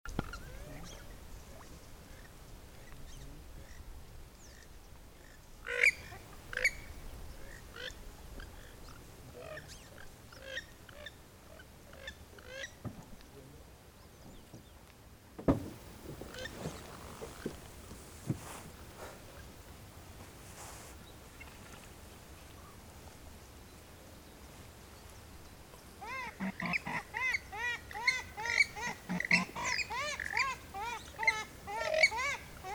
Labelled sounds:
Western Swamphen (Porphyrio porphyrio)
- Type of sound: call
- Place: Área Metropolitana de Sevilla (near La Puebla del Río), Sevilla, Andalucía, Spain
- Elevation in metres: 0
- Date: 2014-02-19 15:30